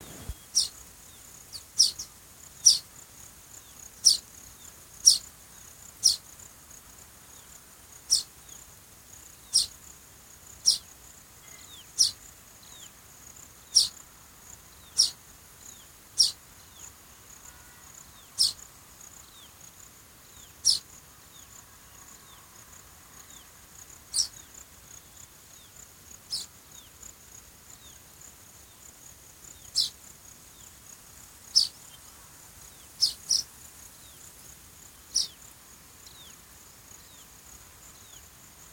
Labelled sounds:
Streaked Weaver (Ploceus manyar)
- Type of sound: begging call, call, hatchling or nestling
- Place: Chennai, Kanchipuram, Tamil Nadu, India
- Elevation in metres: 10
- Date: 2020-10-02 10:00